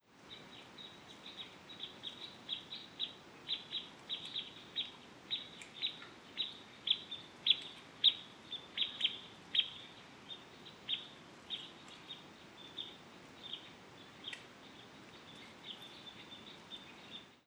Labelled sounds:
Parrot Crossbill (Loxia pytyopsittacus)
- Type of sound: flight call
- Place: Stor-Bränntjärnmyran, Vindeln Municipality, Västerbottens län, Sweden
- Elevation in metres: 220
- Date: 2021-09-19 08:00